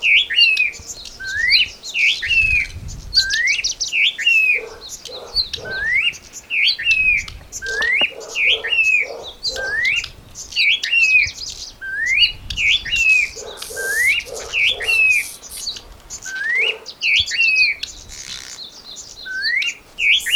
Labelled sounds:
Plain Laughingthrush (Pterorhinus davidi)
- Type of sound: song